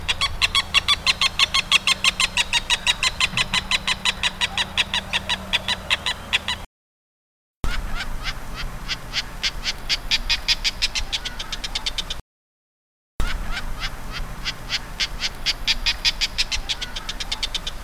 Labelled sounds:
Wattled Jacana (Jacana jacana)
- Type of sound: call
- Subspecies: hypomelaena
- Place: Soná, Soná, Provincia de Veraguas, Panama
- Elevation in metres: 50
- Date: 2015-08-04 13:30